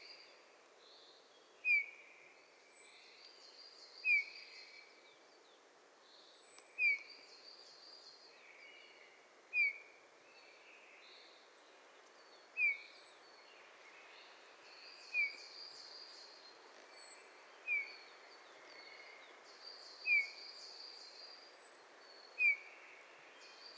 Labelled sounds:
Eurasian Bullfinch (Pyrrhula pyrrhula)